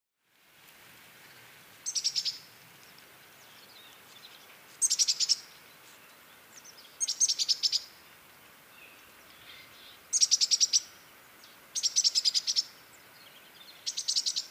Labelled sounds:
Mountain Chickadee (Poecile gambeli)
- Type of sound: call
- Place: Pine Creek Rd off Sunrise Hwy, Cleveland National Forest. San Diego Co, California, United States
- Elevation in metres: 1600
- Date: 2012-12-03 10:02